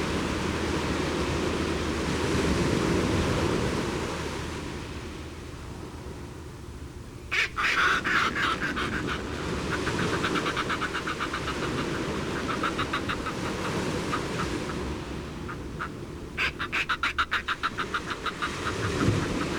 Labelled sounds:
Northern Fulmar (Fulmarus glacialis)
- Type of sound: call